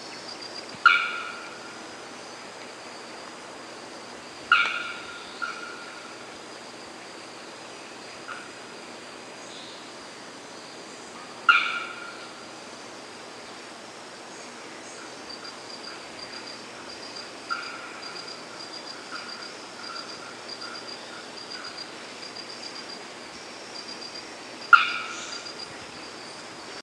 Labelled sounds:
Bearded Bellbird (Procnias averano)